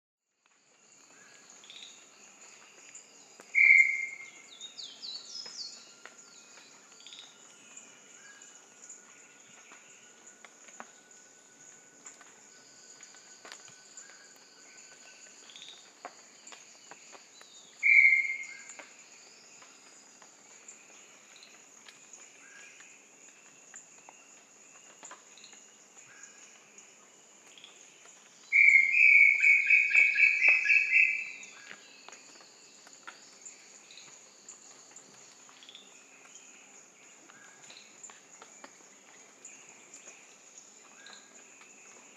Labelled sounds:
Brown Tinamou (Crypturellus obsoletus)
- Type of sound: song
- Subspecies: obsoletus
- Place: Estrada dos tucanos, Paraibuna, São Paulo, Brazil
- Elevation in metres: 800
- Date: 2014-11-30 06:30